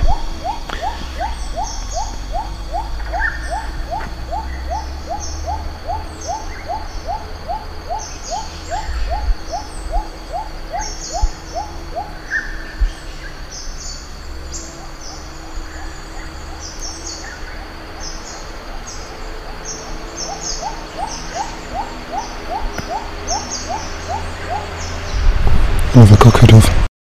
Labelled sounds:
Amboyna Cuckoo-Dove (Macropygia amboinensis)
- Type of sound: song